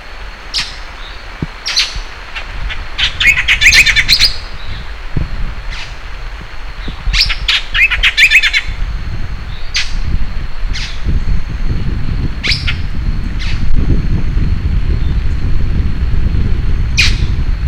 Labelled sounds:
Black-headed Saltator (Saltator atriceps)
- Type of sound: call